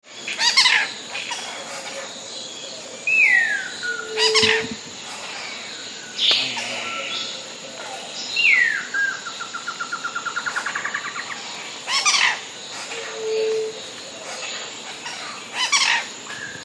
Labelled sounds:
Squirrel Cuckoo (Piaya cayana)
- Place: Santa Rosa National Park, Costa Rica
- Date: 2006-05-01